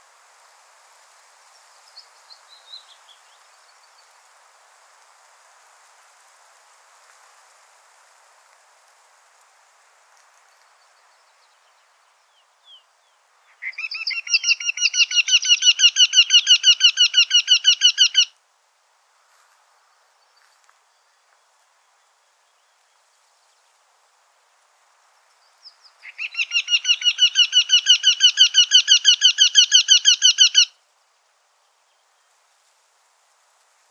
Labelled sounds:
Eurasian Wryneck (Jynx torquilla)
- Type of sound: song